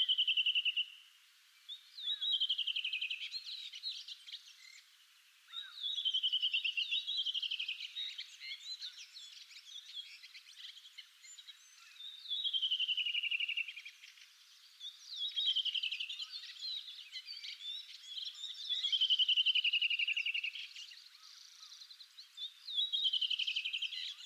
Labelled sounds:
Redwing (Turdus iliacus)
- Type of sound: song